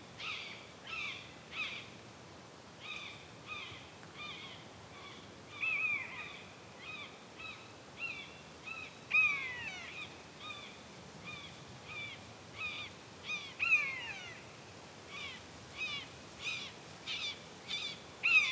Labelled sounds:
Common Buzzard (Buteo buteo)